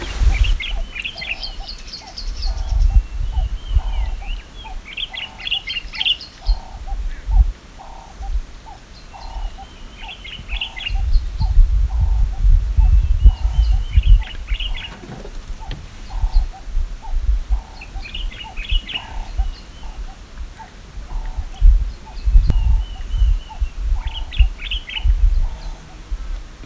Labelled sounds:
Bush Blackcap (Sylvia nigricapillus)
- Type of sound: call
- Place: Volksrust, Eastvaal District Council, Mpumalanga, South Africa
- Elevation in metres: 1700
- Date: 2018-11-26 14:15